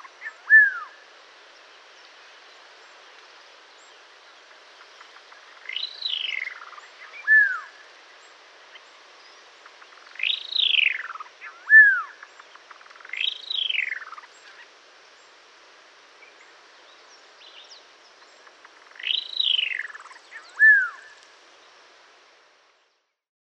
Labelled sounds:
Black-crowned Tchagra (Tchagra senegalus)
- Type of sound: call